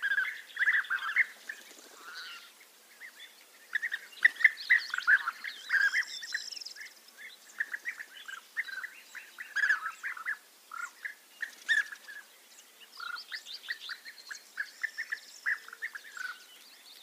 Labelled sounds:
European Bee-eater (Merops apiaster)